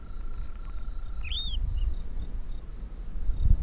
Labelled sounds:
Maghreb Lark (Galerida macrorhyncha)
- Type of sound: call
- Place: Errachidia Province, Drâa-Tafilalet, Morocco
- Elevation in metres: 700
- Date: 2019-03-20 16:00